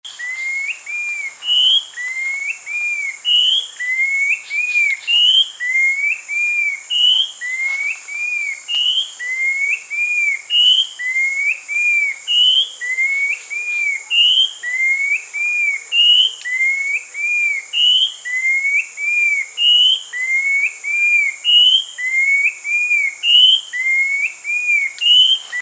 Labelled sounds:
Oriole Warbler (Hypergerus atriceps)
- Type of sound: song
- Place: Shai Hills Reserve, Ghana
- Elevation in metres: 80
- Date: 2016-04-19